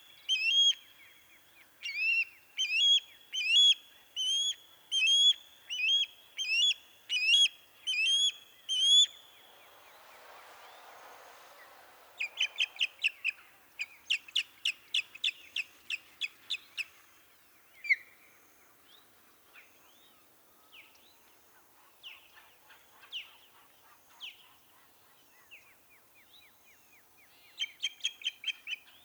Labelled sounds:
Western Osprey (Pandion haliaetus)